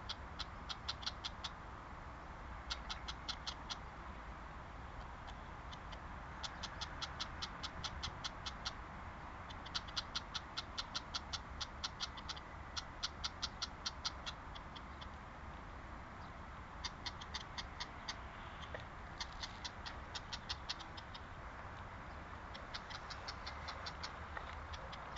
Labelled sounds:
Red-backed Shrike (Lanius collurio)
- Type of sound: alarm call